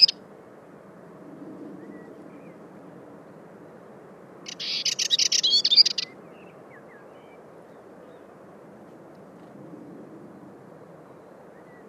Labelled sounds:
Dartford Warbler (Curruca undata)
- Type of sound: song